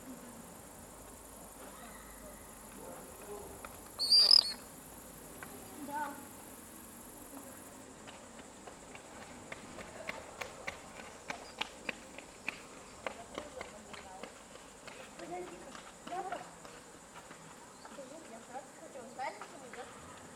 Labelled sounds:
Common Swift (Apus apus)
- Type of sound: call